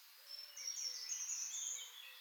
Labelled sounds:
Short-toed Treecreeper (Certhia brachydactyla)
- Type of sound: song
- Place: Arrondissement de Grenoble (near Jarrie), Isère, Auvergne-Rhône-Alpes, France
- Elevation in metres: 380
- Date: 2022-05-03 10:00